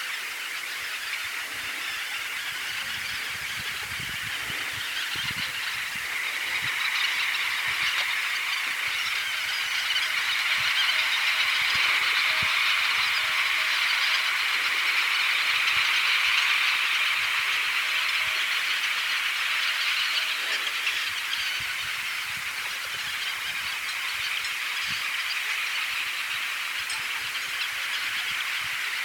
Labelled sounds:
Black-winged Pratincole (Glareola nordmanni)